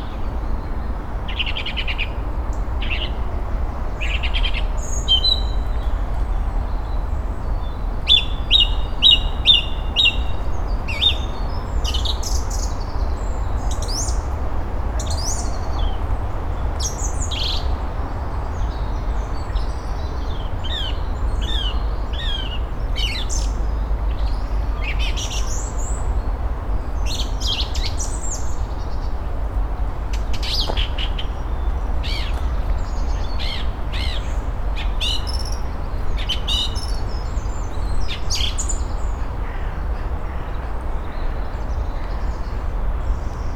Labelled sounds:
Song Thrush (Turdus philomelos)
- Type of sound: song